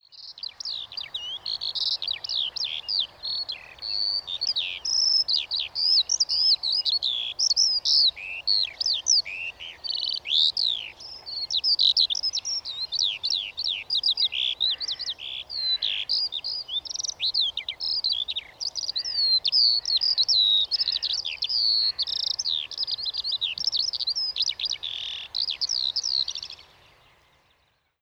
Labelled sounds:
Eurasian Skylark (Alauda arvensis)
- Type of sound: song
- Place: Plélan-le-Grand, Ille-et-Vilaine, Bretagne, France
- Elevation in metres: 120
- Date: 2021-02-25 11:11